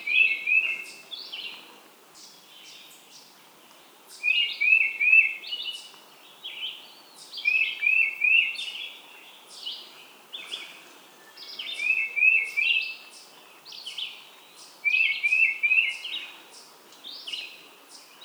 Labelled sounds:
Tufted Titmouse (Baeolophus bicolor)
- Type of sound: song